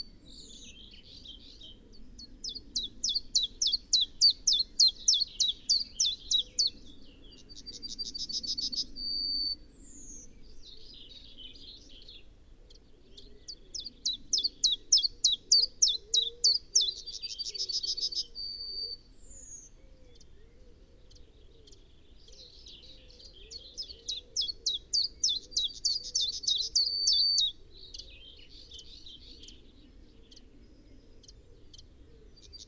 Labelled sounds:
Common Chiffchaff (Phylloscopus collybita)
- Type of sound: call